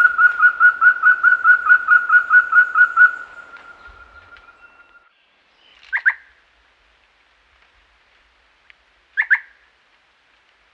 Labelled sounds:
Barred Antthrush (Chamaeza mollissima)
- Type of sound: song